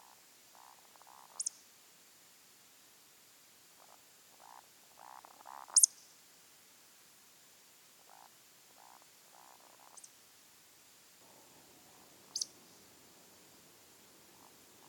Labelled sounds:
Eurasian Woodcock (Scolopax rusticola)